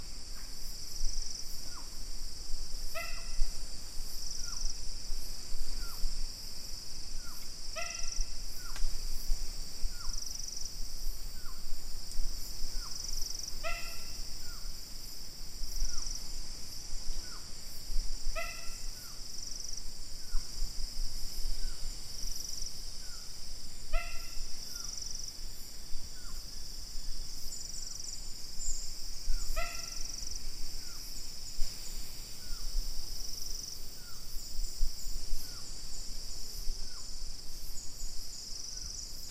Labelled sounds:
Halmahera Paradise-crow (Lycocorax pyrrhopterus)
- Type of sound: call
- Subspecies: morotensis
- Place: East Morotai, Morotai Island, North Maluku, Indonesia
- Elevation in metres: 550
- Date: 2014-07-05 15:04
- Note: in primary forest